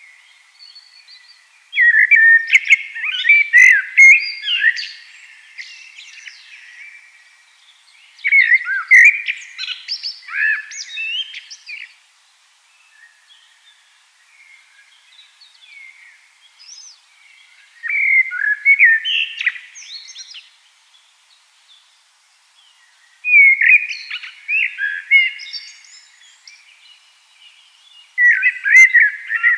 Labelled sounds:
Common Blackbird (Turdus merula)
- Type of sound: song